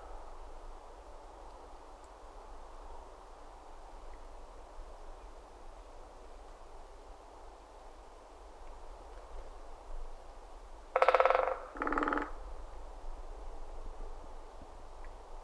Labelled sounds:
Great Spotted Woodpecker (Dendrocopos major)